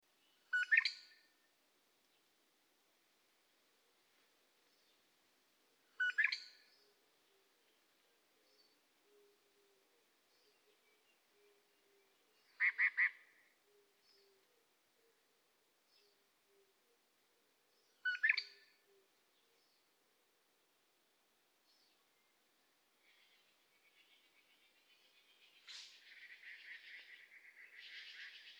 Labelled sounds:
Grey Treepie (Dendrocitta formosae)
- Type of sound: call
- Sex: male
- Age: adult
- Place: Lao Shan, Nanjing, Jiangsu, China
- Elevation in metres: 180
- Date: 2023-06-24 06:08